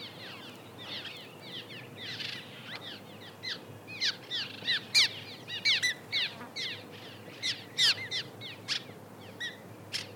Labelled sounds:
American Cliff Swallow (Petrochelidon pyrrhonota)
- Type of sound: call